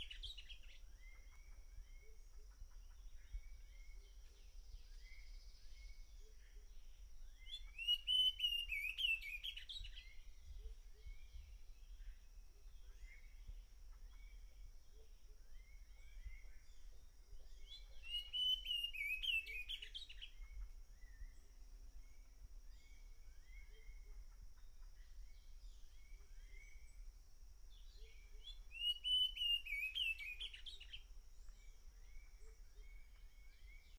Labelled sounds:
Blue-black Grosbeak (Cyanoloxia cyanoides)
- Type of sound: song